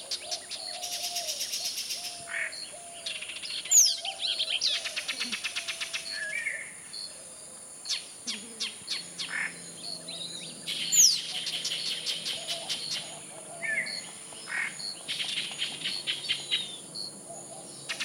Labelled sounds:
Yellow-breasted Chat (Icteria virens)
- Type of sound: song